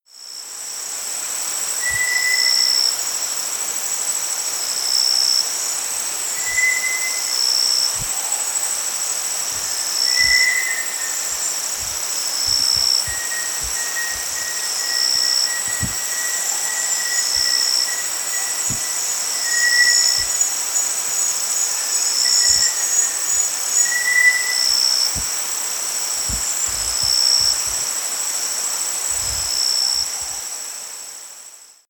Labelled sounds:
Rusty Tinamou (Crypturellus brevirostris)
- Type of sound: duet, song
- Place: Kourou, piste de la Montagne Plomb, French Guiana
- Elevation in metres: 10
- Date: 2020-07-16 06:00
- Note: Very poor recording of a duet at dawn. It starts with a secondary vocalization (single whistles), followed by a long(primary) song at 13th s